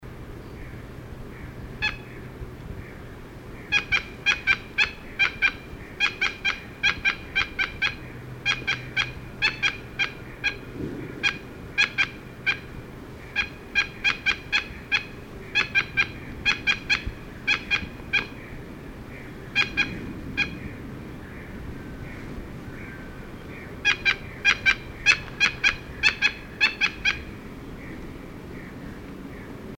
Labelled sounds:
Grey-breasted Mountain Toucan (Andigena hypoglauca)
- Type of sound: call
- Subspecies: lateralis
- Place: Loja: Cajanuma, Ecuador
- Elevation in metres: 2700
- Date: 1991-12-10 16:35